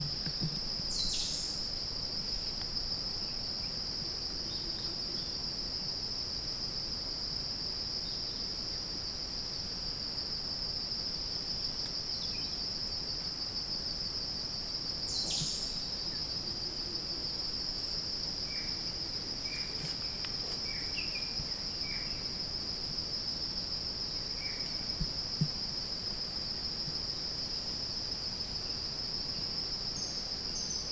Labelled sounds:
Melanesian Thicketbird (Cincloramphus whitneyi)
- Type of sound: alarm call
- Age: adult
- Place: Espiritu Santo (near Nokowula), Sanma Province, Vanuatu
- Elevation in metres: 1300
- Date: 2021-08-26 13:19